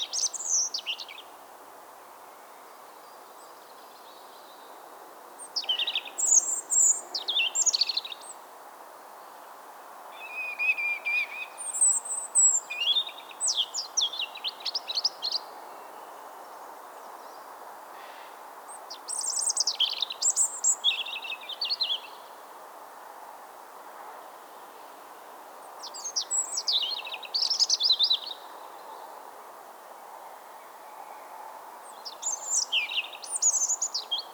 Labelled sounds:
European Robin (Erithacus rubecula)
- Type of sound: song